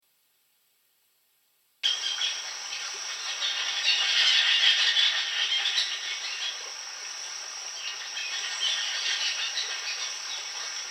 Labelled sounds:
Ashy-headed Laughingthrush (Argya cinereifrons)
- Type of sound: call, song
- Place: Sinharaja, Sri Lanka